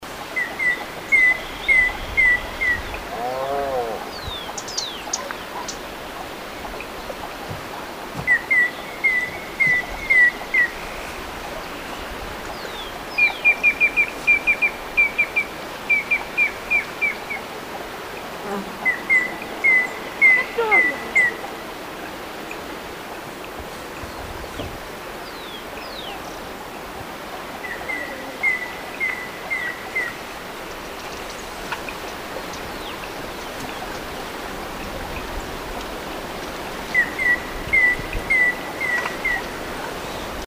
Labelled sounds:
Cajamarca Antpitta (Grallaria cajamarcae)
- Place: Cruz Conga, Cajamarca, Peru
- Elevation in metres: 3420
- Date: 2008-09-18 09:30